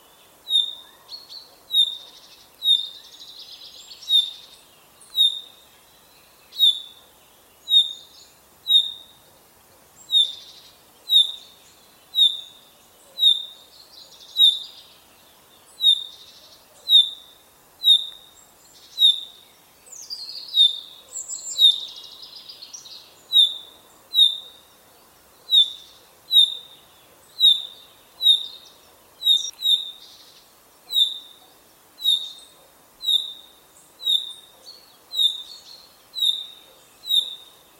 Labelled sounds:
Common Chaffinch (Fringilla coelebs)
- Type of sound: call
- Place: Estuário do Âncora, Caminha, Viana do Castelo, Portugal
- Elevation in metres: 0
- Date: 2022-07-09 08:18